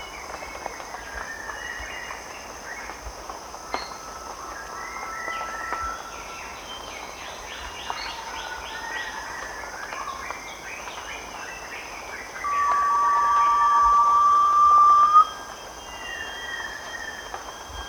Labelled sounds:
Black-crowned Pitta (Erythropitta ussheri)
- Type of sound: song